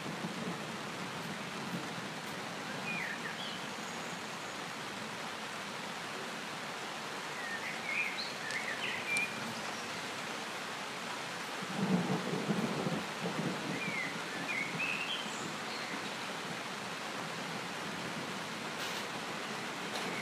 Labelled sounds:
Common Blackbird (Turdus merula)
- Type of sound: song